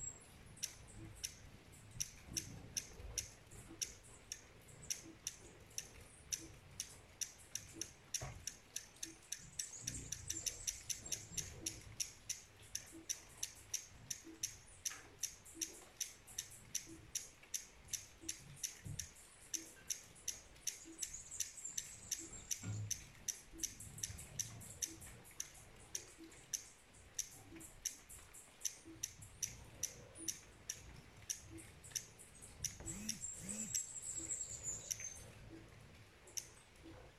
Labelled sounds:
Flame-throated Sunangel (Heliangelus micraster)
- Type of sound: call